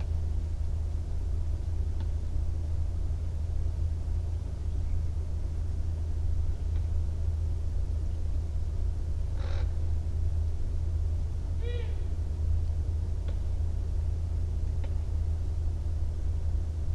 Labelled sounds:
Long-eared Owl (Asio otus)
- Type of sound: song